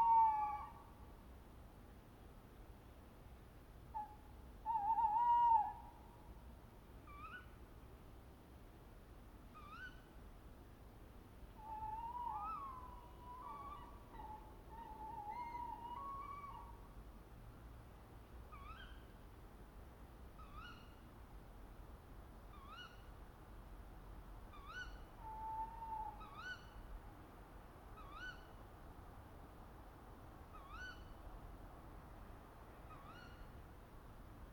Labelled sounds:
Tawny Owl (Strix aluco)
- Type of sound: call